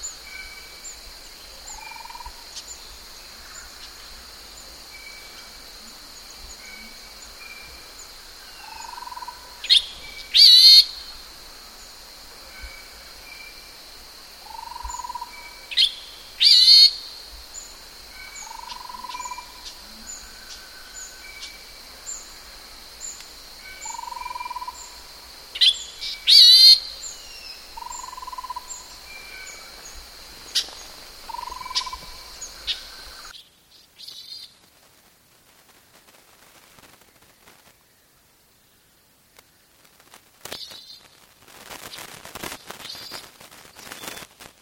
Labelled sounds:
Whitehead's Spiderhunter (Arachnothera juliae)